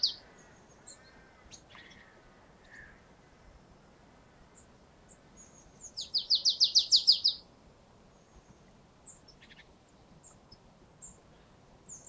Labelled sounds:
Marsh Tit (Poecile palustris)